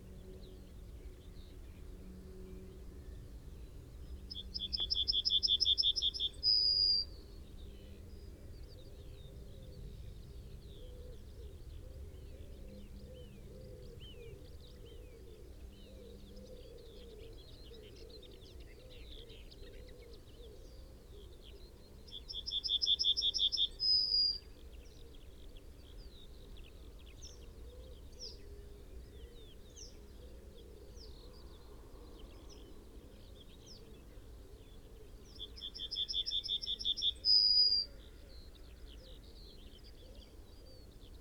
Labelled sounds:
Yellowhammer (Emberiza citrinella)
- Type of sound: song